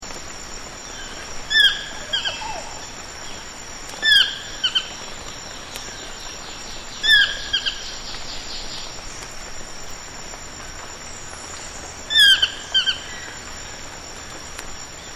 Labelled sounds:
Yellow-throated Toucan (Ramphastos ambiguus)
- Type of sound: song
- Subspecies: swainsonii
- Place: La Selva Biological Station, Sarapiqui, Heredia, Costa Rica
- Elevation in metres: 60
- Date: 2014-12-04 07:00
- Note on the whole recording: Two birds calling back and forth. The near one in top of very tall tree beside Stone Bridge, the far one unseen